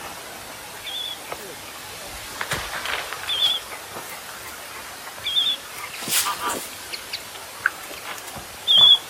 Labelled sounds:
American Golden Plover (Pluvialis dominica)
- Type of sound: call, flight call
- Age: adult
- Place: North Ronaldsay Airport (near Hollandstoun), Orkney, Scotland, United Kingdom
- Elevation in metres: 20
- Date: 2021-08-27 21:30
- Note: Bird not seen during this recording as was almost dark, although seen during the daytime making exactly the same call